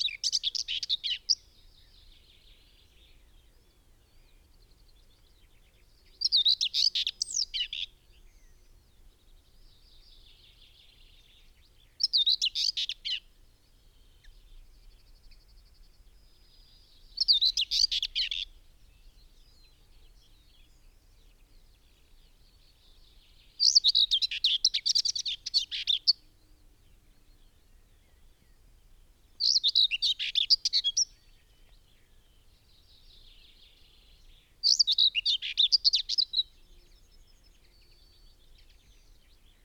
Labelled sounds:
Common Whitethroat (Curruca communis)
- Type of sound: song